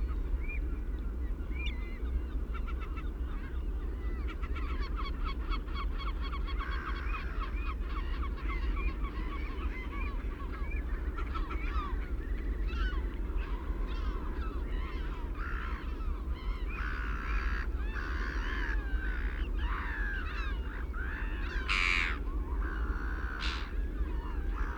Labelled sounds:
Black-headed Gull (Chroicocephalus ridibundus)